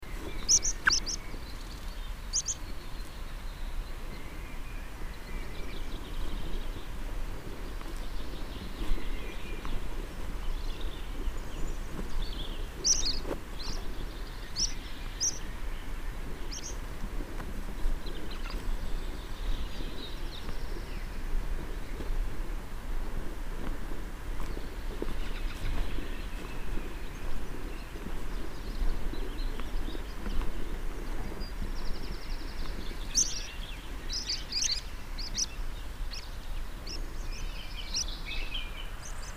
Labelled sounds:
Water Pipit (Anthus spinoletta)
- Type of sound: calls in the flight
- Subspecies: spinoletta
- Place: Tarnawa Niżna, Bieszczady Mountains, Poland
- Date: 2011-04-03 9:00